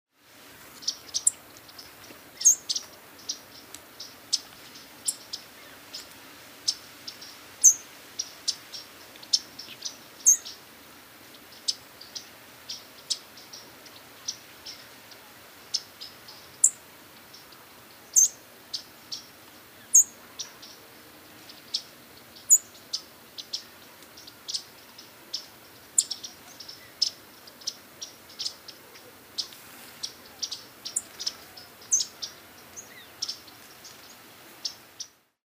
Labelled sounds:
Chipping Sparrow (Spizella passerina)
- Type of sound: call
- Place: Orlando Wetlands, Christmas, Orange County, Florida, United States
- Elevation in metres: 0
- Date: 2016-11-20 07:45
- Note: two types of calls with many Myrtle Warblers in background